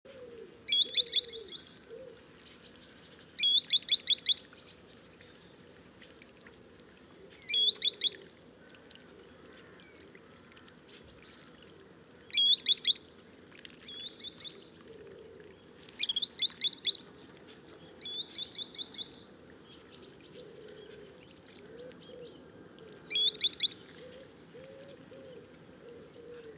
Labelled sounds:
Green Sandpiper (Tringa ochropus)
- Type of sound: call
- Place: Wheldrake Ings NR, York, England, United Kingdom
- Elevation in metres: 10
- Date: 2021-08-24 06:00
- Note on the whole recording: individual calls from flock of 8 resting on migration; HPF 250Hz